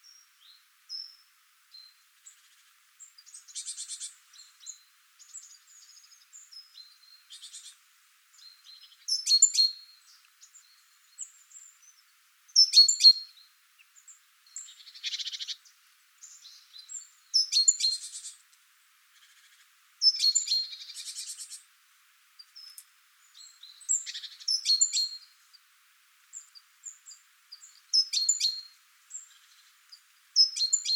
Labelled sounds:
Great Tit (Parus major)
- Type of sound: call